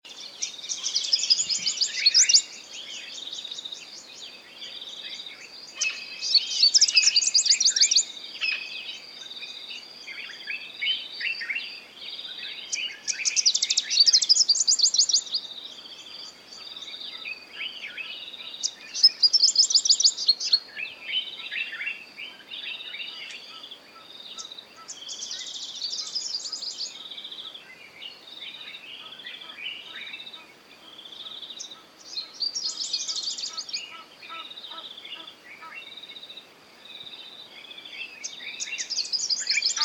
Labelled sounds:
White-bellied Sunbird (Cinnyris talatala)
- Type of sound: song
- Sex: male
- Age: adult
- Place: Lake Panic, near Skukuza, Kruger National Park, Ehlanzeni District Municipality, Mpumalanga, South Africa
- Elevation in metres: 280
- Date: 1991-08-29 07:15
- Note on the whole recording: A male singing its repetitive, rapid jumble of high-pitched notes in woodland near a small dam. Original analogue recording digitized. Minimal high pass filtering applied; normalized to -6dB